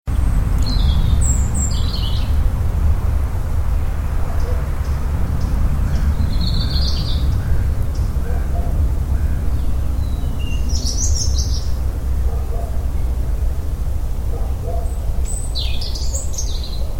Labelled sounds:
European Robin (Erithacus rubecula)
- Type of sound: song
- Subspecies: rubecula
- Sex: male
- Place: Casalalta, Provincia di Perugia, Umbria, Italy
- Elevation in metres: 300
- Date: 2019-12-24 11:30
- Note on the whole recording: There are some barking dogs as background sound